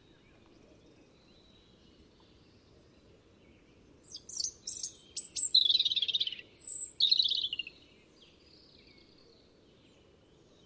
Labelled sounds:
European Robin (Erithacus rubecula)
- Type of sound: song